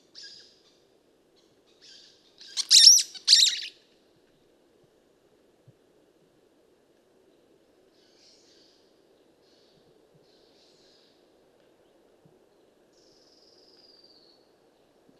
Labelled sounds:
Sulphur-bellied Flycatcher (Myiodynastes luteiventris)
- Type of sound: call